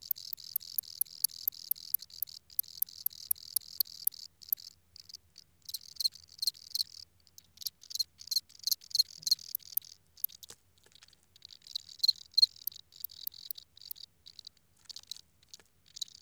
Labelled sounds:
Field Cricket (Gryllus campestris)
- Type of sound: courtship song